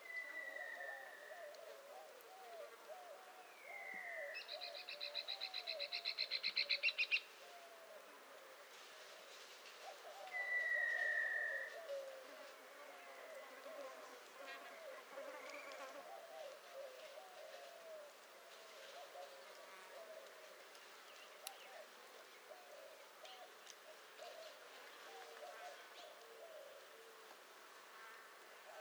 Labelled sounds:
Montezuma Quail (Cyrtonyx montezumae)